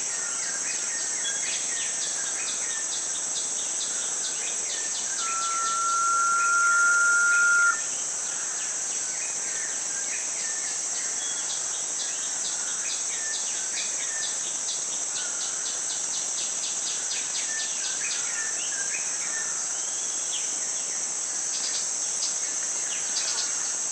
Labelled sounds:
Black-crowned Pitta (Erythropitta ussheri)
- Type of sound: song